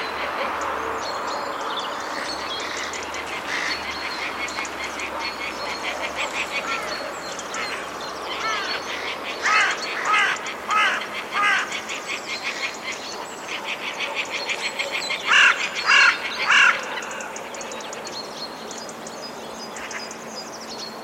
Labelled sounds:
Peregrine Falcon (Falco peregrinus)
- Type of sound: alarm call